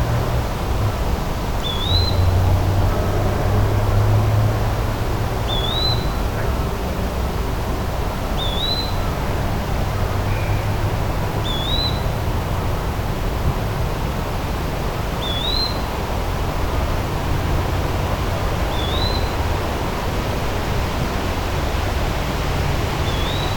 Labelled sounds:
Eastern Wood Pewee (Contopus virens)
- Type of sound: call